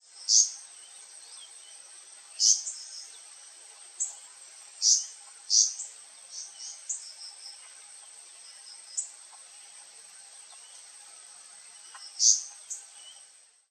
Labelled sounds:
Scarlet-breasted Flowerpecker (Prionochilus thoracicus)
- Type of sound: call
- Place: Gunung Kijang trail, Bintan Regency, Riau Islands, Indonesia
- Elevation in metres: 30
- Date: 2024-04-06 16:30